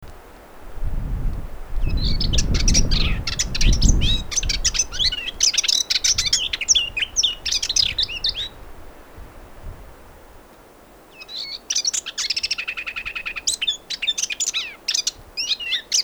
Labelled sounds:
Eastern Subalpine Warbler (Curruca cantillans)
- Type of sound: song
- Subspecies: albistriata
- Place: Paklenica, Croatia
- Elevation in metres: 700
- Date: 2011-04-14